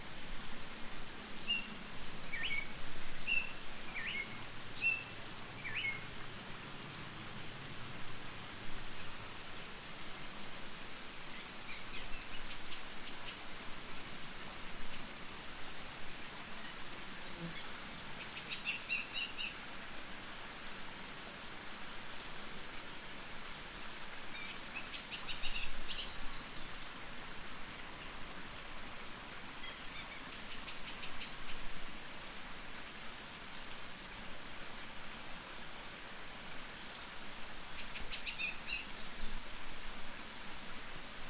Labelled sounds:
Red-crowned Ant Tanager (Habia rubica)
- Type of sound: song
- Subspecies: rubica
- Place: Rio Bonito de Baixo - Nova Friburgo - RJ, Brazil
- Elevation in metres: 850
- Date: 2016-09-17 10:30
- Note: Bird was in a mixed flock with Automolus leucophthalmus, Veniliornis maculifrons, Lanio melanops, Philydor atricapillus e Xiphorhynchus fuscus